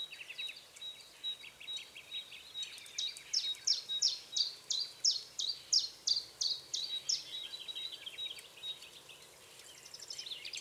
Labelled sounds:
Common Chiffchaff (Phylloscopus collybita)
- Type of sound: song